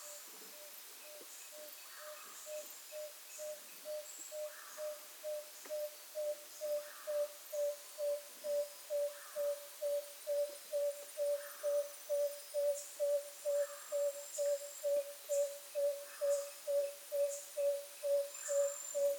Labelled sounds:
Tawny-bellied Screech Owl (Megascops watsonii)
- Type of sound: song